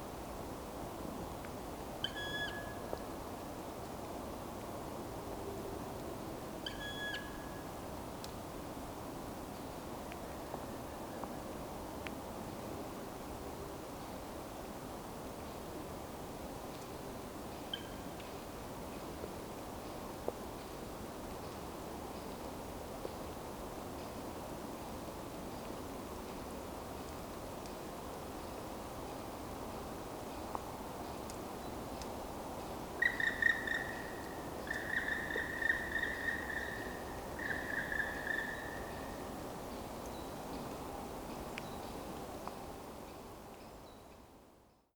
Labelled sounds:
Black Woodpecker (Dryocopus martius)